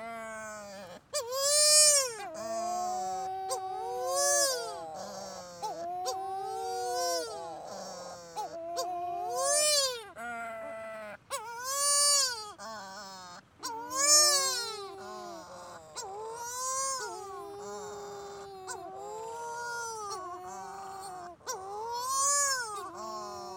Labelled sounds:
Wedge-tailed Shearwater (Ardenna pacifica)
- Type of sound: call